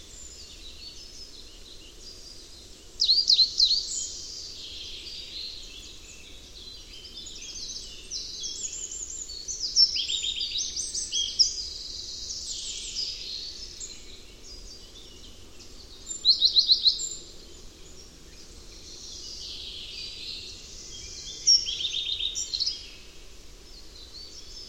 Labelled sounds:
Common Redstart (Phoenicurus phoenicurus)
- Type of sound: mimicry/imitation, song
- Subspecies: phoenicurus
- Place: Fontainebleau, Seine-et-Marne, Île-de-France, France
- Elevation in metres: 150
- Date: 1990-05-13 08:00
- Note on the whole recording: Gros Fouteau (Fontainebleau Forest), Unmanaged deciduous mature forest. Special song including mimicry even in the introductions : Nuthatch and Phylloscopus warblers... Recorded with SONY TCD10 (DAT)